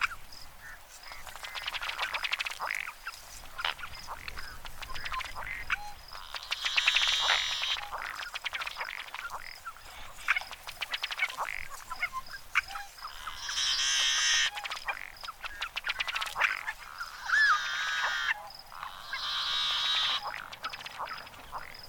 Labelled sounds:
Ruddy Duck (Oxyura jamaicensis)
- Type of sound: displays